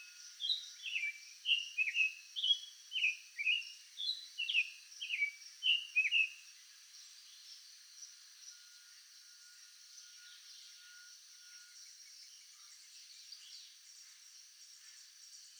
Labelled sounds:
Summer Tanager (Piranga rubra)
- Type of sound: song